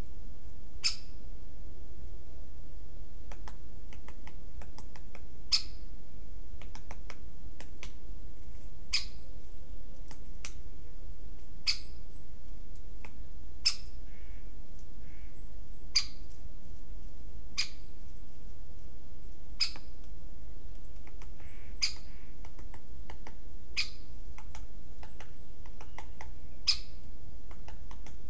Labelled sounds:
Great Spotted Woodpecker (Dendrocopos major)
- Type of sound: call